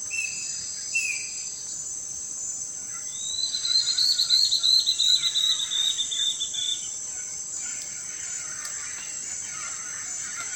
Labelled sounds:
Spotted Antbird (Hylophylax naevioides)
- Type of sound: song